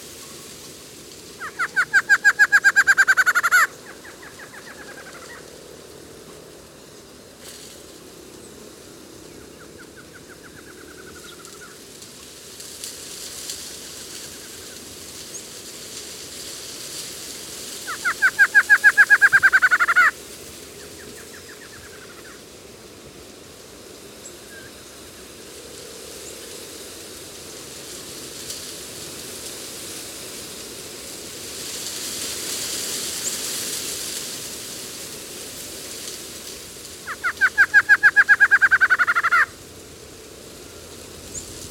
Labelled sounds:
Barred Antshrike (Thamnophilus doliatus)
- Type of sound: song
- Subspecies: capistratus
- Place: Damião, Paraíba, Brazil
- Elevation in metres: 600
- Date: 2022-10-25 07:30